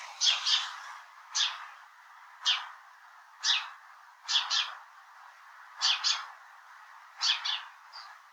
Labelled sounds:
House Sparrow (Passer domesticus)
- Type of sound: call
- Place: Maarssen, Maarssen, Utrecht, Netherlands
- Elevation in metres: 0
- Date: 2017-11-09 10:35